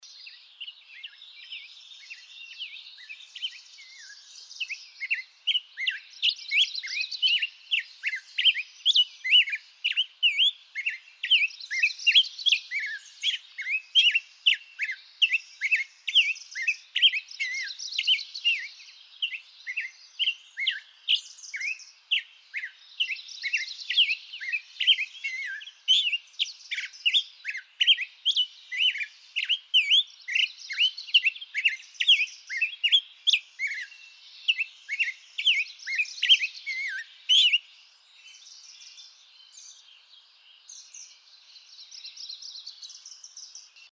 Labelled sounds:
Black-headed Grosbeak (Pheucticus melanocephalus)
- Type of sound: song
- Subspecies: melanocephalus
- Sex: male
- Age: adult
- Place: Kingston Canyon, Toiyabe Range, Nevada, United States
- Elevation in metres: 2100
- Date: 2018-06-06 05:15
- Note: one long song